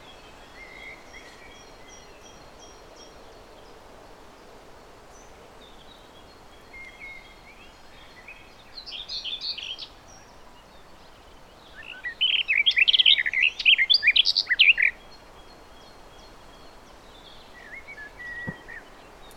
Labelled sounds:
Garden Warbler (Sylvia borin)
- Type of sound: song